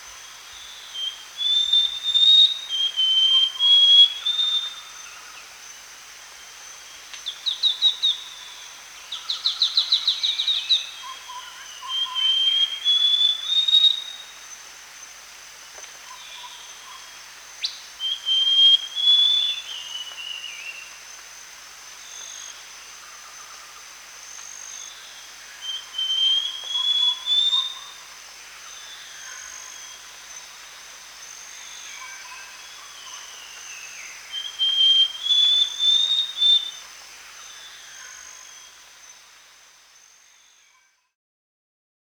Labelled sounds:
Scaly-crowned Babbler (Malacopteron cinereum)
- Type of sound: song